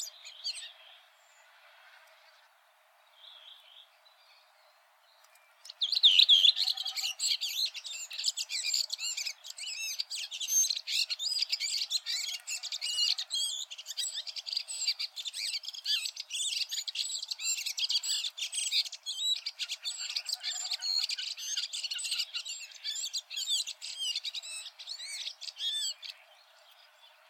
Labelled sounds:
Redwing (Turdus iliacus)
- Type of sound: song